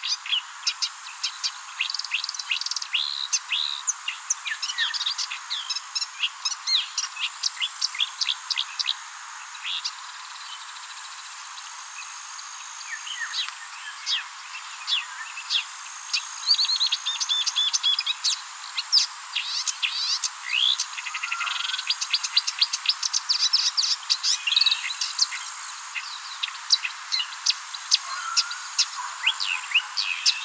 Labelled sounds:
Marsh Warbler (Acrocephalus palustris)
- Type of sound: song